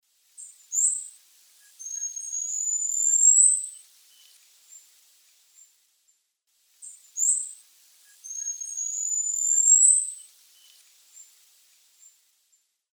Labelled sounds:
Black-chested Fruiteater (Pipreola lubomirskii)
- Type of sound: song
- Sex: male
- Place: Napo: 'Cabañas San Isidro', 1-2 km SW Cosanga, Ecuador
- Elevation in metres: 2000